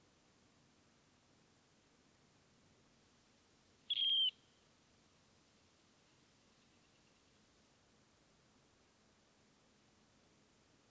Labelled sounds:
Dunlin (Calidris alpina)
- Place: Arrondissement de Château-Gontier (near Renazé), Mayenne, Pays de la Loire, France
- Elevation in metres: 90
- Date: 2022-09-11 02:30